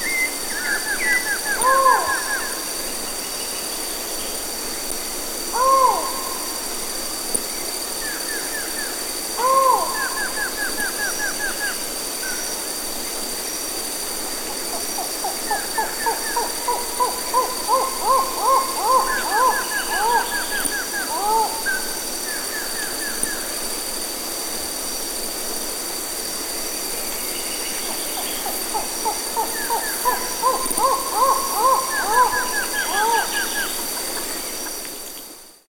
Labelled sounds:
Collared Forest Falcon (Micrastur semitorquatus)
- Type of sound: song